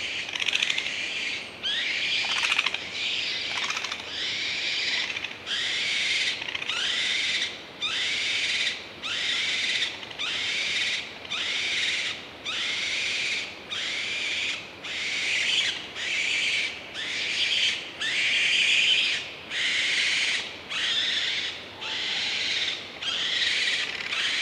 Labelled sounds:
Australian Masked Owl (Tyto novaehollandiae)
- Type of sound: call